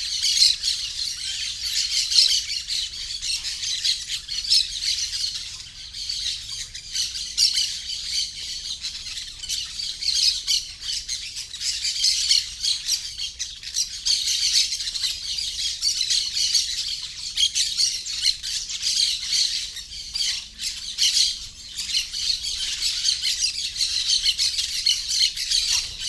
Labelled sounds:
Yellow-chevroned Parakeet (Brotogeris chiriri)
- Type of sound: song